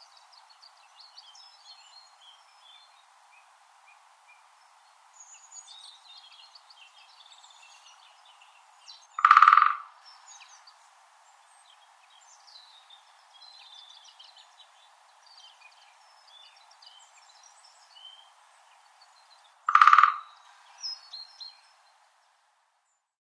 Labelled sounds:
Great Spotted Woodpecker (Dendrocopos major)
- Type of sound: drumming